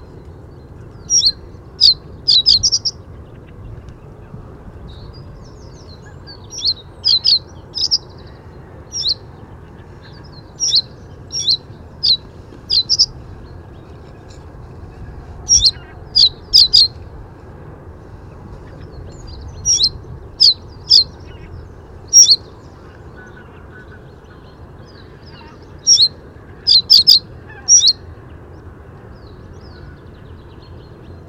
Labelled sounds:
Common Reed Bunting (Emberiza schoeniclus)
- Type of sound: song